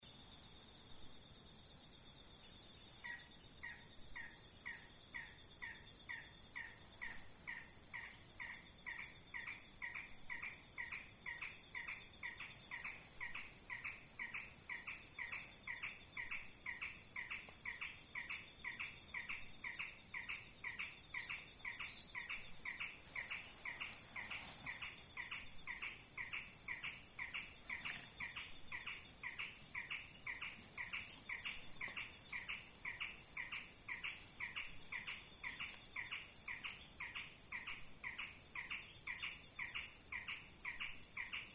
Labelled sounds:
Long-tailed Tapaculo (Scytalopus micropterus)
- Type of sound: song
- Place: RNA Reinita Cielo Azul, San Vicente de Chucuri, Santander, Colombia
- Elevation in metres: 1700
- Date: 2013-06-18 14:00